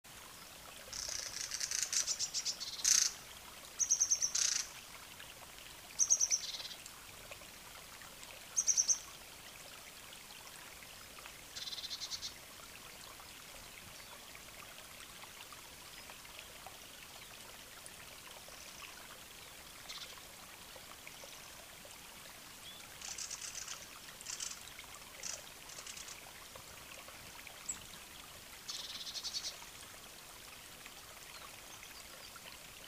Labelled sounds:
Mistle Thrush (Turdus viscivorus)
- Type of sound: call
- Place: cortijo los quejigares, sierra de las nieves, málaga, andalucía, Spain
- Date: 2016-01-13
- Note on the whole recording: El lugar consiste en un bosque de media montaña de quejigos y pinsapos con estrato arbustivo de majuelo, rosal silvestre, etc